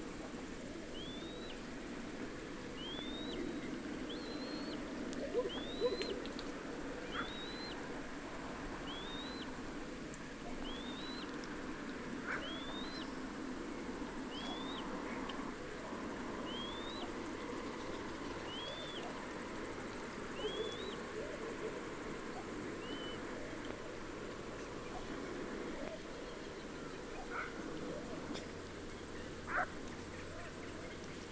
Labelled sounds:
Little Bittern (Ixobrychus minutus)
- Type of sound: call